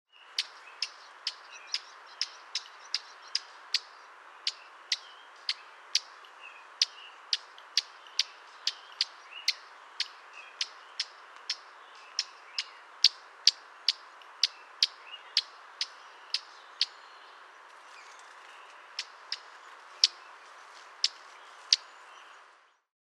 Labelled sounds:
Patagonian Sierra Finch (Phrygilus patagonicus)
- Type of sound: call
- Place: PN Puyehue-Aguas Calientes, X Región, Chile
- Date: 2018-12-03 13:00